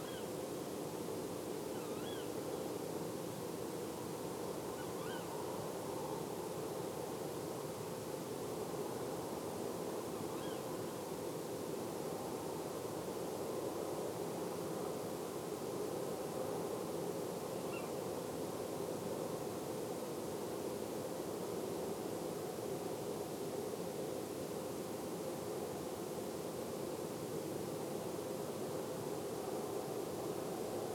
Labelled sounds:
Tawny Owl (Strix aluco)
- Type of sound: call